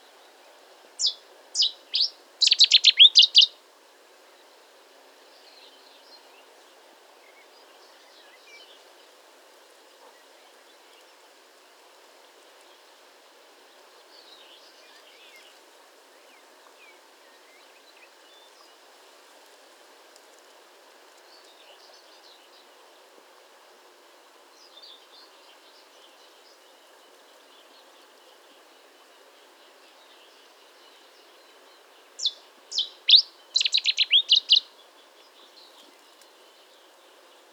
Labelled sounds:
Cetti's Warbler (Cettia cetti)
- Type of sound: song
- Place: Frossay, Loire-Atlantique, Pays de la Loire, France
- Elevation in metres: 0
- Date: 2017-06-04 08:27